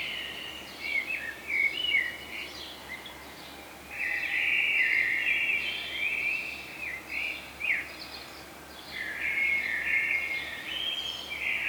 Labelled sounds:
Common Blackbird (Turdus merula)
- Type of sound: song